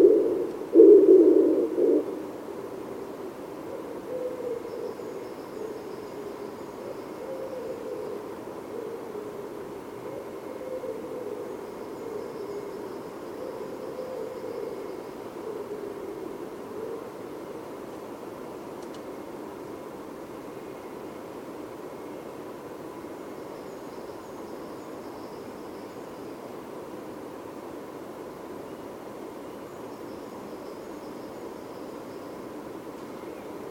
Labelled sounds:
Common Wood Pigeon (Columba palumbus)
- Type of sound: song